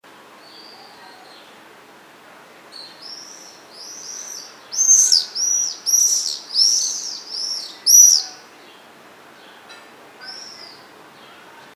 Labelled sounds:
Common Swift (Apus apus)
- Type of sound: call
- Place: Trogir, Historic Center, Croatia
- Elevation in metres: 0
- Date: 2019-06-22 14:02